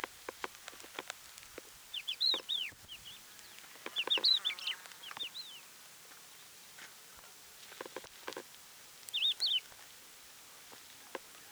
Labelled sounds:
Maghreb Lark (Galerida macrorhyncha)
- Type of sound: song
- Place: Mhamid, Zagora Province, Drâa-Tafilalet, Morocco
- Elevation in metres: 550
- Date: 2021-11-18 10:00